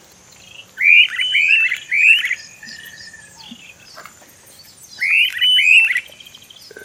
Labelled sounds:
Streamer-tailed Tyrant (Gubernetes yetapa)
- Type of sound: song
- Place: Aparecida de Goiânia, Viveiro Madeira Real, Goiás, Brazil
- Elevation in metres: 750
- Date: 2022-02-26 8:46